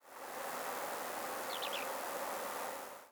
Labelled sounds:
Eurasian Skylark (Alauda arvensis)
- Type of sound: nocturnal flight call
- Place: Tartu, Tartu City, Tartu maakond, Estonia
- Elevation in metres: 70
- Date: 2023-04-09 02:30